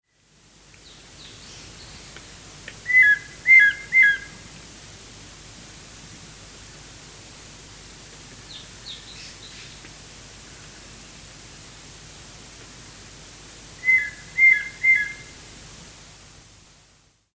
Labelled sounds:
White-bellied Antpitta (Grallaria hypoleuca)
- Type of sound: song
- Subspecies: castanea
- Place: Napo: 'Cabañas San Isidro', 1-2 km SW Cosanga, Ecuador
- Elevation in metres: 2100
- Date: 1995-07-09 10:15